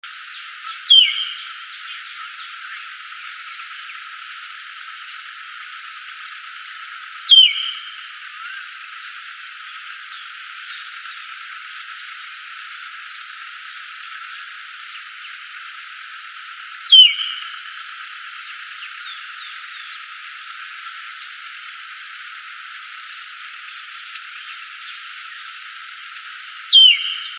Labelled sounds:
Alexandrine Parakeet (Psittacula eupatria)
- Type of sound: call
- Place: Tambon Khwan Mueang, Amphoe Bang Pahan, Chang Wat Phra Nakhon Si Ayutthaya, Thailand
- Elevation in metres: 10
- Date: 2017-02-12 15:30